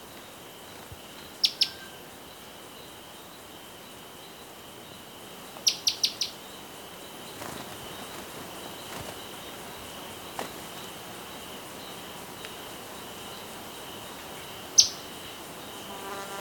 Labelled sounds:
Olive Tufted Flycatcher (Mitrephanes olivaceus)
- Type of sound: call
- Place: ECOAN Lodge, Abra Patricia, San Martin, Peru
- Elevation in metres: 2000
- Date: 2014-07-01 10:30